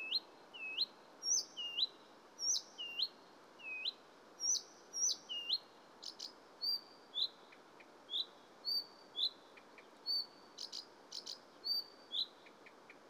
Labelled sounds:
Blyth's Reed Warbler (Acrocephalus dumetorum)
- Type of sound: song